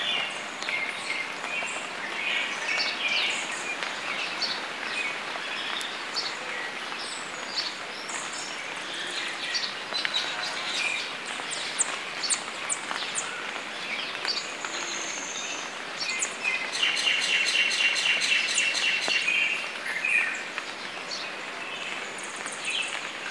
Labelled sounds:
Common Myna (Acridotheres tristis)